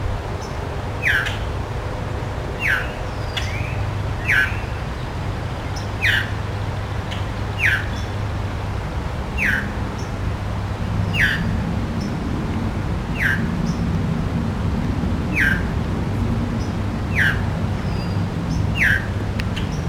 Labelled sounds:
Veery (Catharus fuscescens)
- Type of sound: call
- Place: Oakville, Halton Regional Municipality, Ontario, Canada
- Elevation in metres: 150
- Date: 2016-05-17 11:37